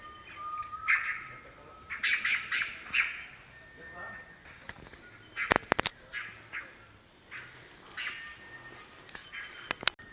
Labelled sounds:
Red-rumped Cacique (Cacicus haemorrhous)
- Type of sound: alarm call
- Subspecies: haemorrhous
- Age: adult
- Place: Leticia, Leticia, Amazonas, Colombia
- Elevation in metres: 90
- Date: 2022-04-09 17:00
- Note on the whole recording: Las aves fueron encontradas regresando al nido en el tercio medio de un árbol de Huito, en el área de la Reserva Wairuru - Río Tacana, zona rural de la ciudad de Leticia, Amazonas